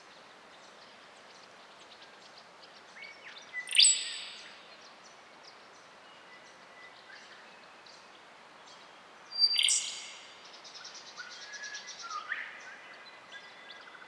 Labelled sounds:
Rufous Songlark (Cincloramphus mathewsi)